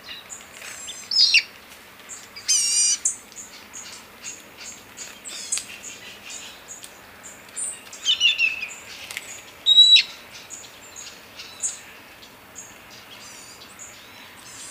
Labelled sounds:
Northern Beardless Tyrannulet (Camptostoma imberbe)
- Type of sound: call